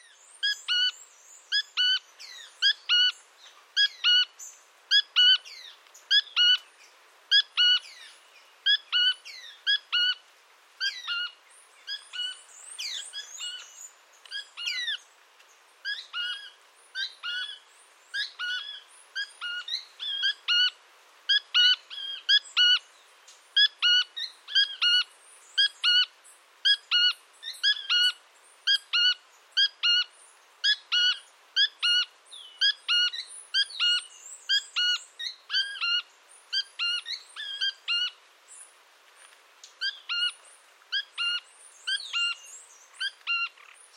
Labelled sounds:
Stripe-breasted Spinetail (Synallaxis cinnamomea)
- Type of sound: song
- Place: RNA Hormiguero de Torcoroma, Ocaña, Norte de Santander, Colombia
- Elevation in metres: 1600
- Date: 2016-12-23 09:30